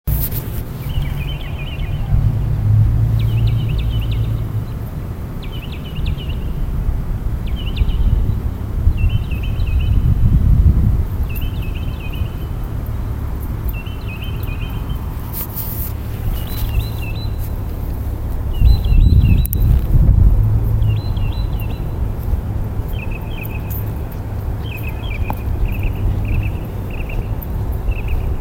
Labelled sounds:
Northern Mockingbird (Mimus polyglottos)
- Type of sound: song
- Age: adult
- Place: Pittsburgh, Allegheny County, Pennsylvania, United States
- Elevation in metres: 280
- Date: 2023-05-30 10:42
- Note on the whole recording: Northern mockingbird "jump" displaying and mimicking songs including Carolina wren, blue jay, brown-headed cowbird chatter, northern cardinal, red-winged blackbird, killdeer, American robin danger-tuck, house sparrow